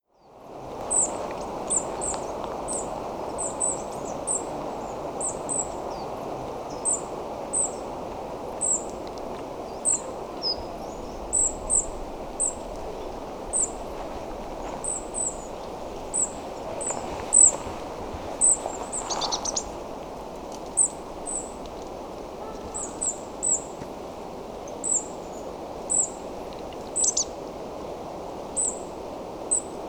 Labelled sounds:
Goldcrest (Regulus regulus)
- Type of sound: call
- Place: Sila National Park (near Longobucco), Provincia di Cosenza, Calabria, Italy
- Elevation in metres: 1300
- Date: 2021-08-11 17:13